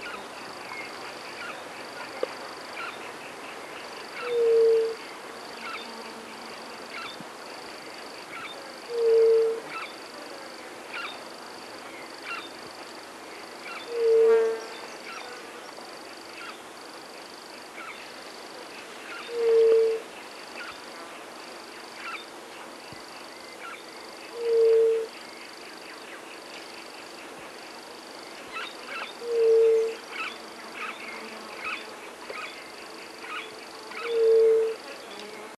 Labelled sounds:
Grey-fronted Dove (Leptotila rufaxilla)
- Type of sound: song